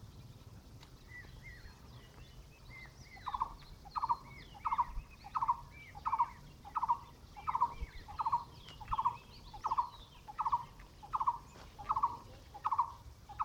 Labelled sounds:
Blue-throated Barbet (Psilopogon asiaticus)